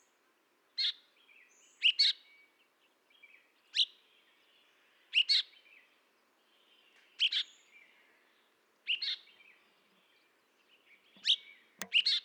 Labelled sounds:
Chestnut Bulbul (Hemixos castanonotus)
- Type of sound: song